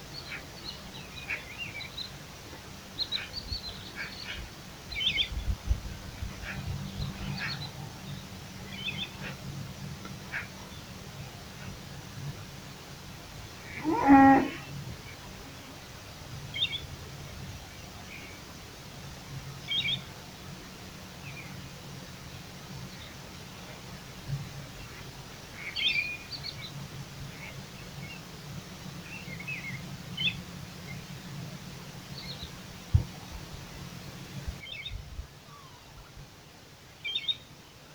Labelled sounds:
American Golden Plover (Pluvialis dominica)
- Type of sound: flight call
- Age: adult
- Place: Vegas del Alagón (Laguna de Galisteo), Cáceres, Extremadura, Spain
- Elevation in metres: 300
- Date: 2019-09-23 17:30